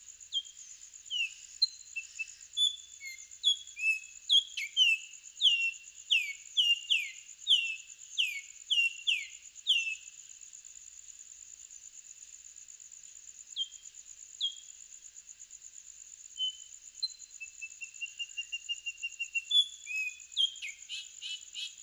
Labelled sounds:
Altamira Oriole (Icterus gularis)
- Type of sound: song